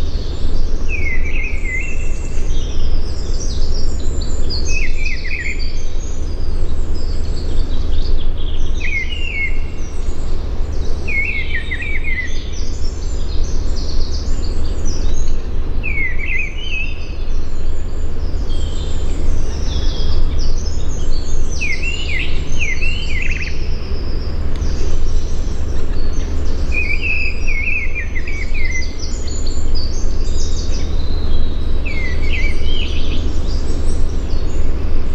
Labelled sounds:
Mistle Thrush (Turdus viscivorus)
- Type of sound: song